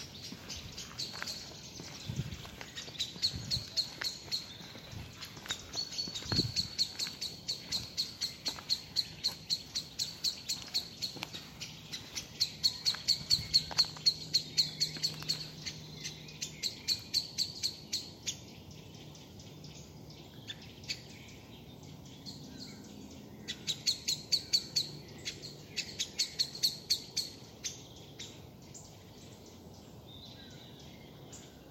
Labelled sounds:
Common Blackbird (Turdus merula)
- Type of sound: alarm call